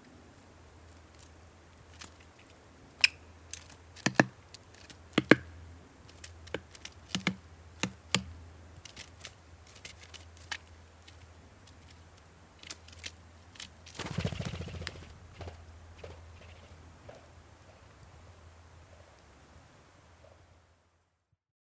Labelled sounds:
Black-backed Woodpecker (Picoides arcticus)